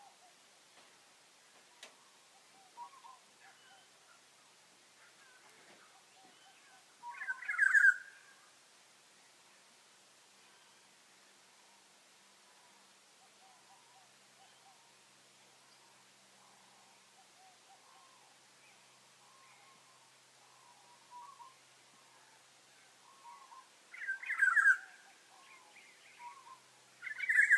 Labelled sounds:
Olive-backed Oriole (Oriolus sagittatus)